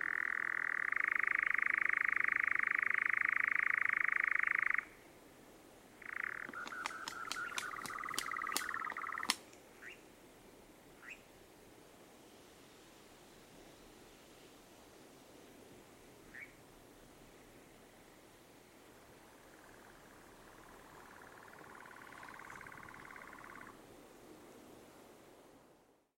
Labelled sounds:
European Nightjar (Caprimulgus europaeus)